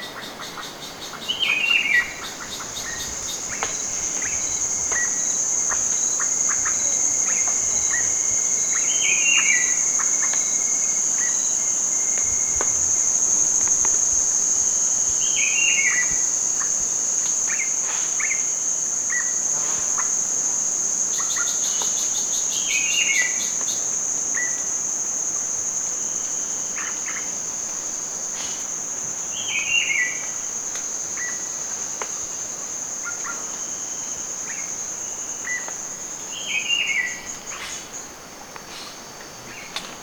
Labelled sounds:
Black-billed Peppershrike (Cyclarhis nigrirostris)
- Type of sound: song